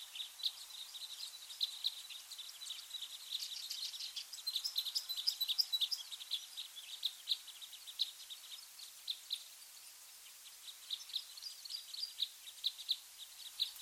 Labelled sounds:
Red Crossbill (Loxia curvirostra)